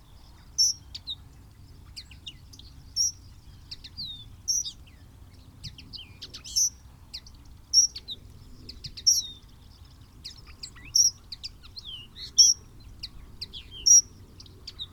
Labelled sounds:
Dunnock (Prunella modularis)
- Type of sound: call